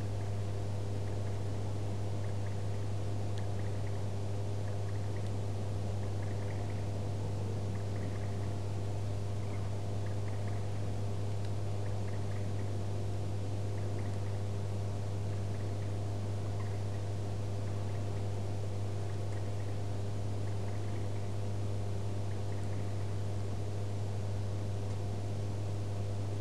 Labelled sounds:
Common Moorhen (Gallinula chloropus)